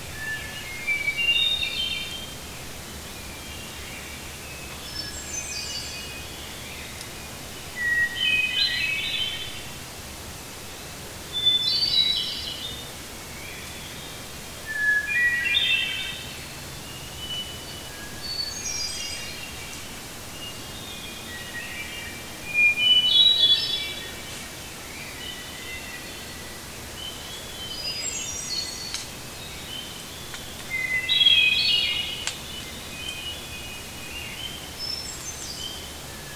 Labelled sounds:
Hermit Thrush (Catharus guttatus)